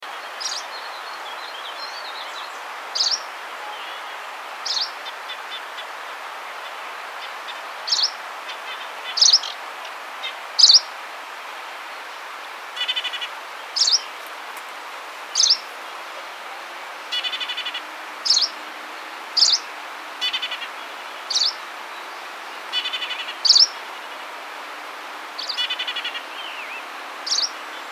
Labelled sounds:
Greenish Warbler (Phylloscopus trochiloides)
- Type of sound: call
- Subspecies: trochiloides
- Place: Baxi Forest, nr RuoErGai, Sichuan, China
- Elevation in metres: 3500
- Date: 2013-06-03 07:42